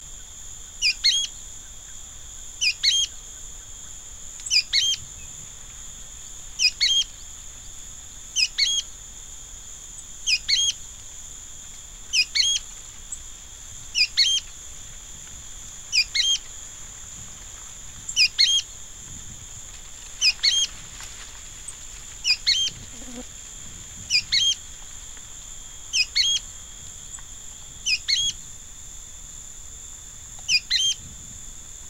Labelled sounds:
Sooty-fronted Spinetail (Synallaxis frontalis)
- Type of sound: song
- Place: Serra da Canastra, Minas Gerais, Brazil
- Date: 2004-08-03 11:30
- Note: ID certainty 100%. (Archiv. tape 330 side A track 8 seq. B)